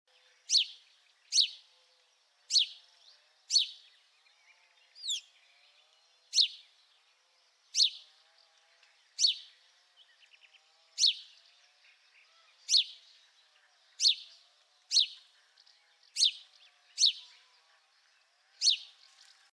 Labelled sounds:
House Sparrow (Passer domesticus)
- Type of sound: song
- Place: Otok Pag, Vlašići and environment, Croatia
- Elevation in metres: 10
- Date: 2022-05-22 07:42